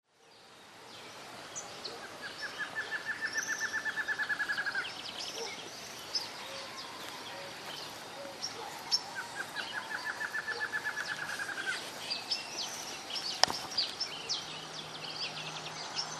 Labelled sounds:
Lined Antshrike (Thamnophilus tenuepunctatus)
- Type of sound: song
- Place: Sucúa, Morona Santiago, Ecuador
- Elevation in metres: 850
- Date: 2018-09-22 06:30